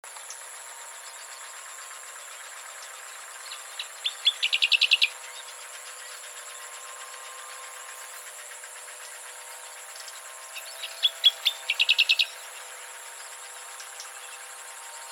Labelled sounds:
Striated Grassbird (Megalurus palustris)
- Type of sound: song
- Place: Tambon Phanom Set, Amphoe Tha Tako, Chang Wat Nakhon Sawan, Thailand
- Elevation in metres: 30
- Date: 2019-01-10 13:30